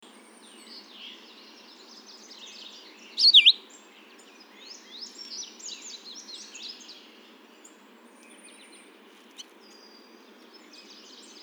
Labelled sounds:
Philadelphia Vireo (Vireo philadelphicus)
- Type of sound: call, song
- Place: Elsen's Hill, DuPage County, Illinois, United States
- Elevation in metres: 240
- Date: 2019-05-16 06:48